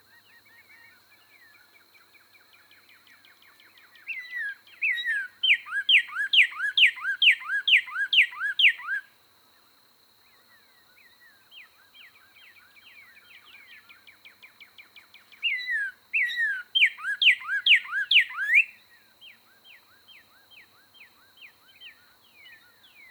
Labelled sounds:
Northern Cardinal (Cardinalis cardinalis)